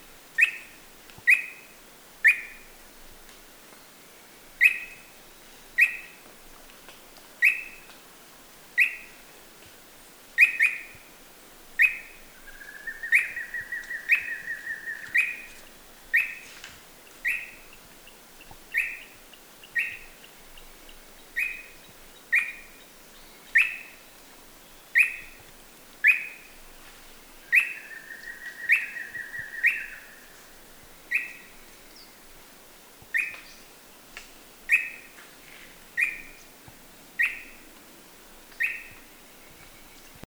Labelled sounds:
Slaty Bristlefront (Merulaxis ater)
- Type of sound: canto